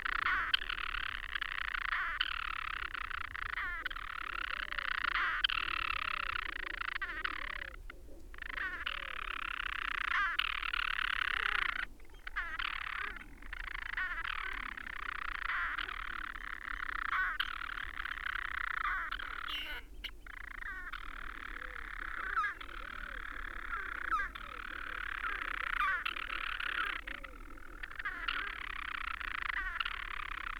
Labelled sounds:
European Storm Petrel (Hydrobates pelagicus)
- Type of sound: song